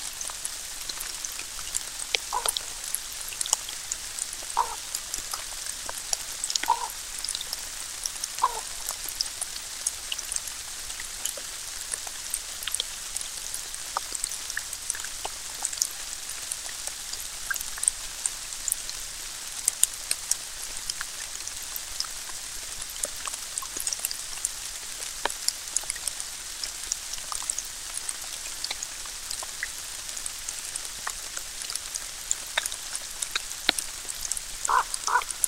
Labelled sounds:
Northern Raven (Corvus corax)
- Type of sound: call